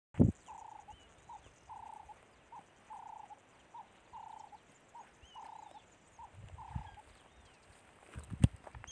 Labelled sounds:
Ring-necked Dove (Streptopelia capicola)
- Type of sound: song
- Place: Nanja dam, Monduli, Arusha Region, Tanzania
- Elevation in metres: 1400
- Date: 2020-02-11